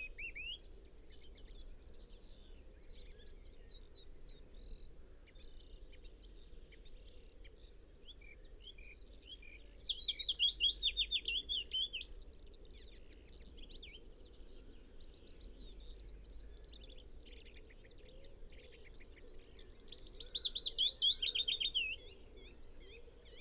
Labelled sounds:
Willow Warbler (Phylloscopus trochilus)
- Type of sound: song